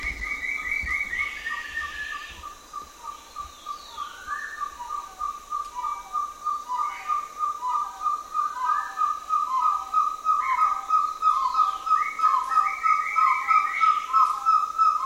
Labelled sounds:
Red-breasted Partridge (Arborophila hyperythra)
- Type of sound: call, song
- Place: Gunung Alab Resort, Crocker Range NP, Sabah, Borneo, Malaysia
- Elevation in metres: 1600
- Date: 2013-08-15 08:00
- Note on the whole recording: Didn't get the gain down in time for a few recordings so they maxed out a bit